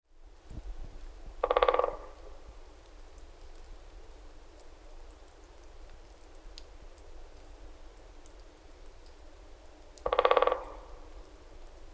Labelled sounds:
Great Spotted Woodpecker (Dendrocopos major)
- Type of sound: aggression call, drumming, pecking, wing beats
- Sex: female, male
- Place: Gmina Lipowiec Kościelny (near Cegielnia Lewicka), mławski, mazowieckie, Poland
- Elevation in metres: 150
- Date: 2017-01-20 09:00
- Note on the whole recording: Recordings (XC351729, XC351730, XC351731, XC352238, XC352369, XC352430, XC352433,XC352434, XC352436, XC352438, XC352439, XC354837, XC354838, XC354839, XC354840, XC354841, XC354842, XC354843) made in the winter territory of Great Spotted Woodpecker pair. Centre of the territory is a group of eight poplars in a coniferous forest (pine and larch) with addition of birches and willows. In poplars two hollows can be found. One male and two-three femals are observed in the territory. One of the females is a territorial female, she is accepted by the male (drumming and defending territory together). Three females’ conflict in a group of poplars. At 00:01.0 the male comes and then drums on a dry poplar branch. At 1:27.0 the male calls ‘kik’ and begins to feed. 0:38.8 – female’s quiet drumming on a thin, living poplar branch